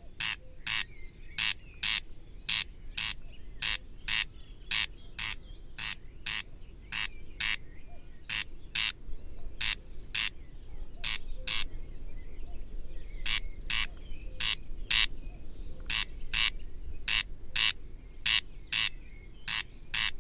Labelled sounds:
Corn Crake (Crex crex)
- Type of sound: song